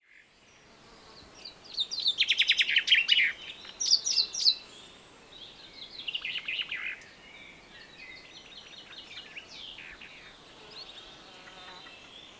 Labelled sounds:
Common Chaffinch (Fringilla coelebs)
- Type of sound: song
- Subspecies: moreletti
- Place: Azores, Portugal
- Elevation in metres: 500
- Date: 2015-07-05 10:30